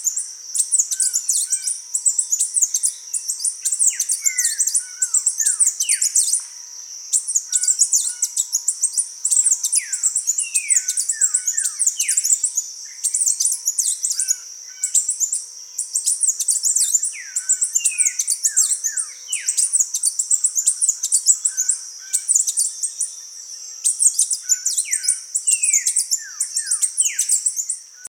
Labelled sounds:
Pearly-breasted Conebill (Conirostrum margaritae)
- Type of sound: song